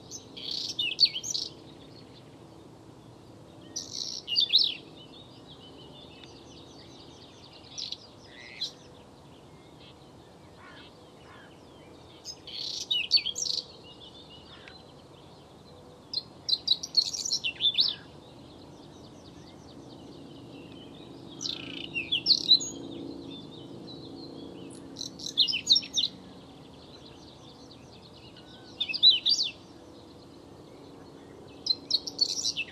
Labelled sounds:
Whinchat (Saxicola rubetra)
- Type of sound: song
- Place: Črna vas, Ljubljansko barje, Ljubljana, Slovenia
- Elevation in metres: 280
- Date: 2016-06-19 09:30